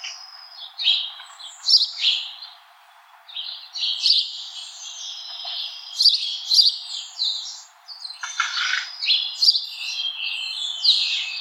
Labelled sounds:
House Sparrow (Passer domesticus)
- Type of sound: call